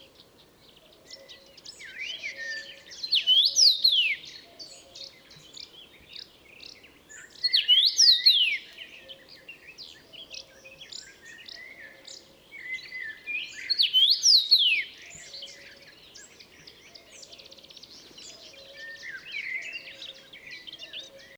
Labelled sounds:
Common Rosefinch (Carpodacus erythrinus)
- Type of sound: song